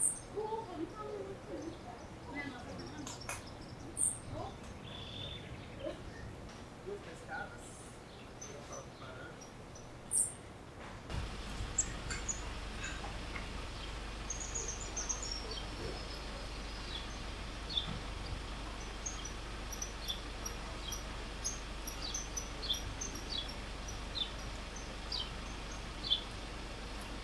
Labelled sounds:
Sick's Swift (Chaetura meridionalis)